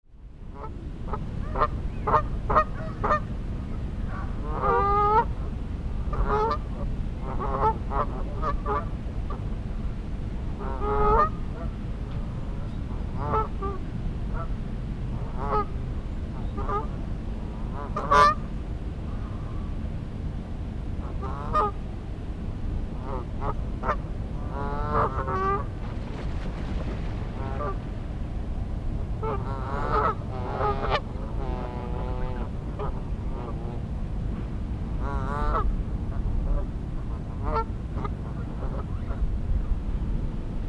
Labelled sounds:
Canada Goose (Branta canadensis)
- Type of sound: call
- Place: Altrhein, Mannheim, Karlsruhe, Baden-Wurttemberg, Germany
- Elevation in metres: 90
- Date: 2009-09-09 16:00
- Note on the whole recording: two birds out of two pairs within a flock of about 30 birds having some disagreement about something. Recording Equipment: Telinga Pro7 + Tascam HDP2